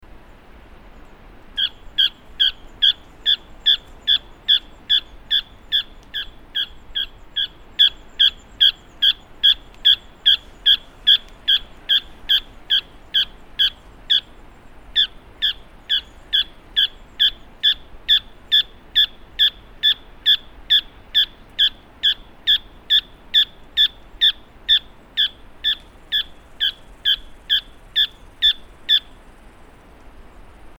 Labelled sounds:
Vilcabamba Tapaculo (Scytalopus urubambae)
- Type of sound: song
- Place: Soraypampa, Cuzco, Peru
- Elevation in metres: 3900
- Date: 2011-03-22 12:40
- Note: natural song from a bird in a polylepis patch on a steep slope at treeline